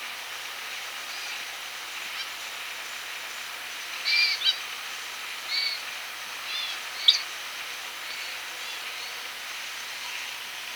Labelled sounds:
Fulvous Whistling Duck (Dendrocygna bicolor)
- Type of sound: call
- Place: Reserva Ecológica Costanera Sur, Capital Federal, Buenos Aires, Argentina
- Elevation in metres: 10
- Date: 1995-01-02 8:47
- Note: DCB 061-4b